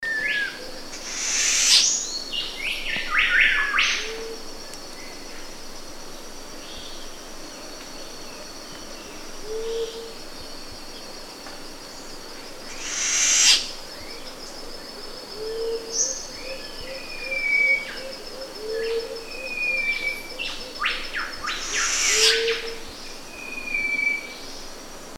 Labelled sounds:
Chestnut-bellied Monarch (Monarcha castaneiventris)
- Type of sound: call
- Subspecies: castaneiventris
- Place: Chupukama Ridge Guadalcanal 1320m, Solomon Islands
- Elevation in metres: 1320
- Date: 2015-09-15 08:23